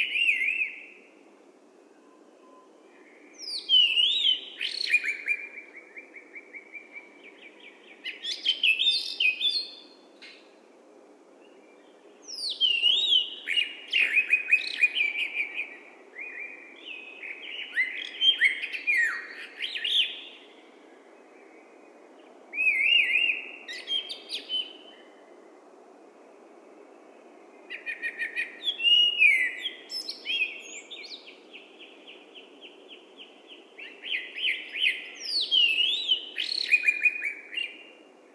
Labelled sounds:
Chinese Blackbird (Turdus mandarinus)
- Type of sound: dawn song